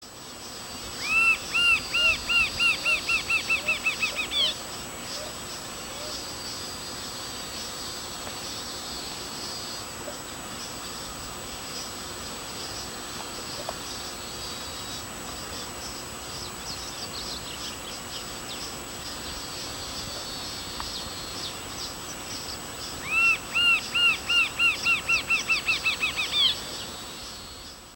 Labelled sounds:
Rufous-capped Antshrike (Thamnophilus ruficapillus)
- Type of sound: song
- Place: Monte Bonito - Pelotas, Rio Grande do Sul, Brazil
- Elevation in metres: 50
- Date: 2008-03-21 09:10